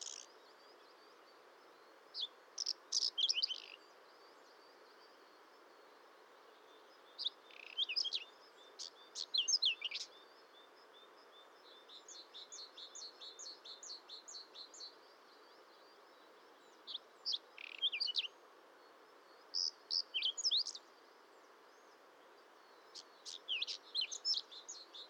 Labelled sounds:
Whinchat (Saxicola rubetra)
- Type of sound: song